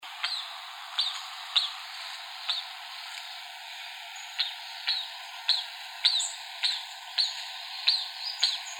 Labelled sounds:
Black-fronted Piping Guan (Pipile jacutinga)
- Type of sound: alarm call
- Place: Intervales State Park, São Paulo, Brazil
- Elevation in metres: 850
- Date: 2011-02-12 09:00